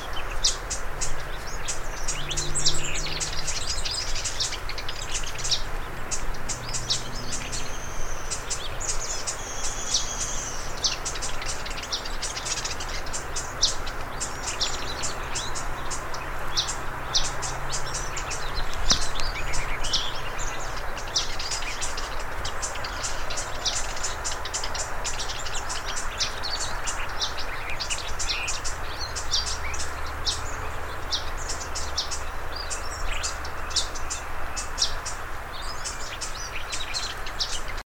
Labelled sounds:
American Yellow Warbler (Setophaga aestiva)